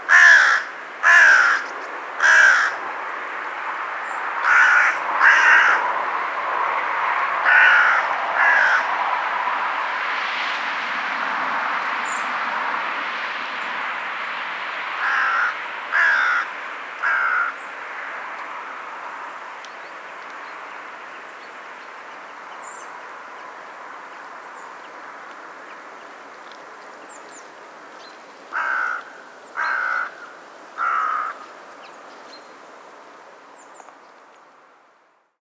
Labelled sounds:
Carrion Crow (Corvus corone)
- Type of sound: alarm call